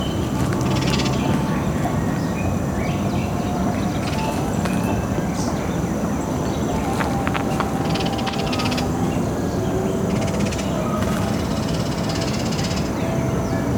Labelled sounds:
Streak-backed Oriole (Icterus pustulatus)
- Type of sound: call
- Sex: male
- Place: Parque Estatal Cerro Punhuato, Mexico
- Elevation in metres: 2200
- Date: 2012-06-04 11:00
- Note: Subtropical dry shrubland/Eucalyptus plantation